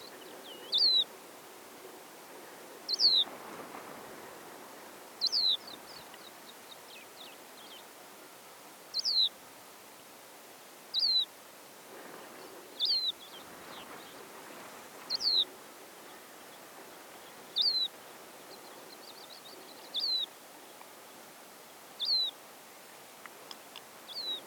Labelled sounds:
Red-capped Lark (Calandrella cinerea)
- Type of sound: song